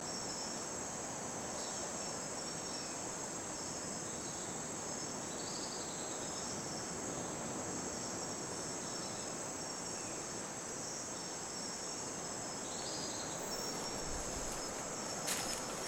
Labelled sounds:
Blue-crowned Manakin (Lepidothrix coronata)
- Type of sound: song
- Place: La Chocoana, Guachalito, Nuquí, Chocó, Colombia
- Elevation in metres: 10
- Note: In primary forest just after dawn. There is M exsul here too